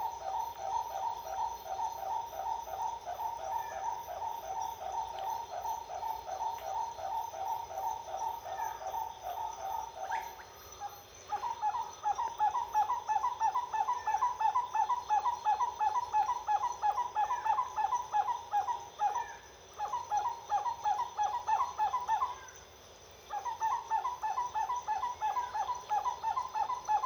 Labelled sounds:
Spot-winged Wood Quail (Odontophorus capueira)